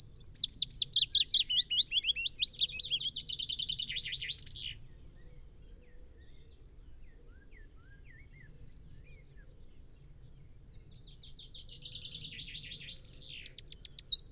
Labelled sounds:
Willow Warbler (Phylloscopus trochilus)
- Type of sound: song
- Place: Ryedale District (near West Lutton), North Yorkshire, England, United Kingdom
- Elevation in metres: 100
- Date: 2017-06-02 07:23